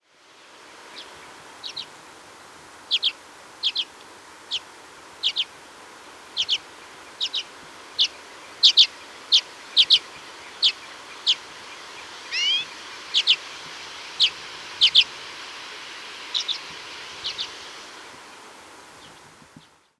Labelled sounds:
Common Redpoll (Acanthis flammea)
- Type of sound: flight call
- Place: Sandvika, Lierne, Trøndelag, Norway
- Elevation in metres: 480
- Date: 2021-10-21 09:50